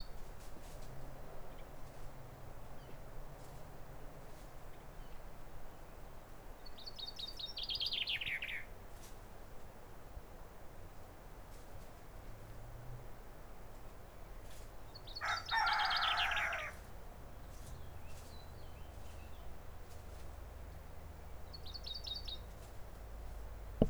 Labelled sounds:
Common Chaffinch (Fringilla coelebs)
- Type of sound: song
- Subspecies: moreletti
- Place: Cuada (near Fajãzinha), Lajes das Flores, Azores, Portugal
- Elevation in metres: 150
- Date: 2023-05-29 17:18